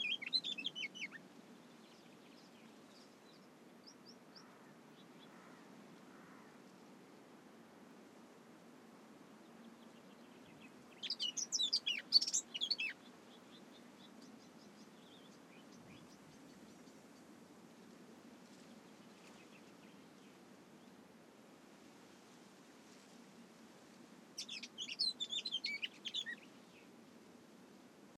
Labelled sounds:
Eurasian Blackcap (Sylvia atricapilla)
- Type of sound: song